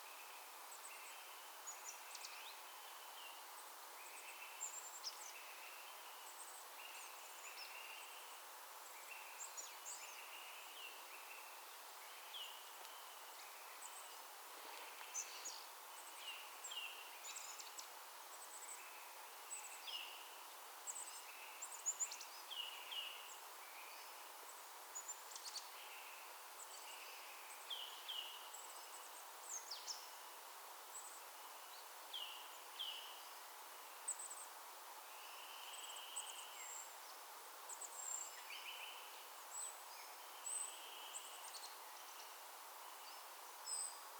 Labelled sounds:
Goldcrest (Regulus regulus)